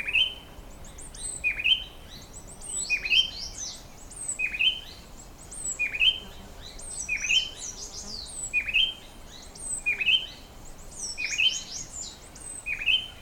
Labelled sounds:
Grey-breasted Wood Wren (Henicorhina leucophrys)